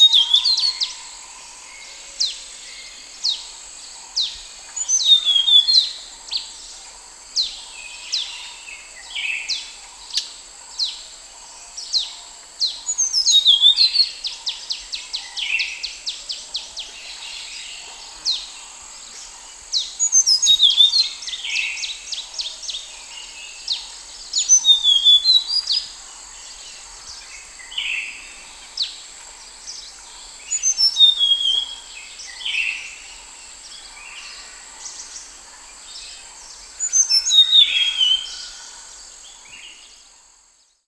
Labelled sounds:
Blue-throated Blue Flycatcher (Cyornis rubeculoides)